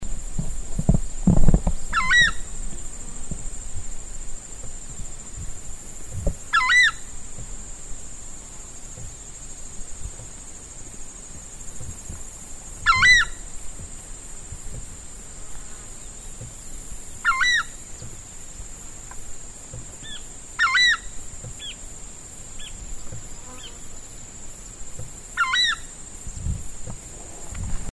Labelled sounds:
Southern Screamer (Chauna torquata)
- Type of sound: alarm call
- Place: Estancia La Filiberta, Ibicuy; Entre Rios, Argentina
- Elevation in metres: 10
- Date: 2012-01-02